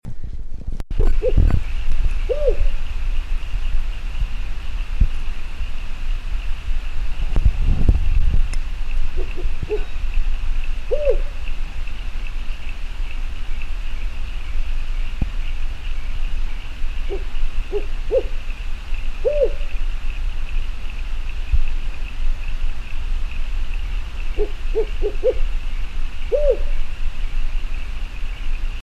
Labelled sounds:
Rufous-banded Owl (Strix albitarsis)
- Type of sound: song
- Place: Verdecocha, Pichincha, Ecuador
- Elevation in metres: 2800
- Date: 2007-12-29 19:20